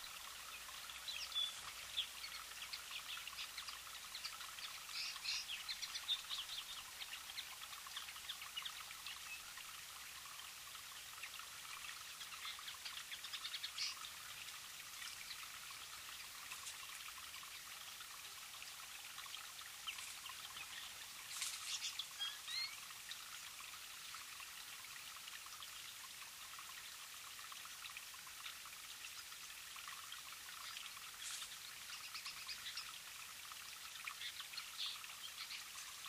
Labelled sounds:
Common Linnet (Linaria cannabina)